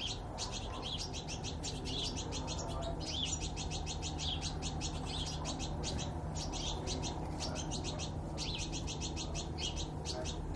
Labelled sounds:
European Goldfinch (Carduelis carduelis)